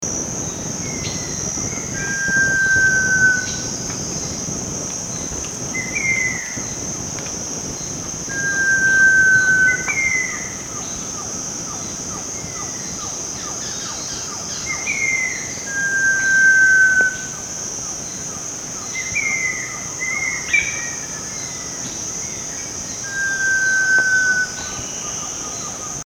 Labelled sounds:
Sunbittern (Eurypyga helias)
- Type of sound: song
- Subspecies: helias
- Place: Itacoatiara, Itacoatiara, Amazonas, Brazil
- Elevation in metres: 20
- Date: 2019-06-06 06:00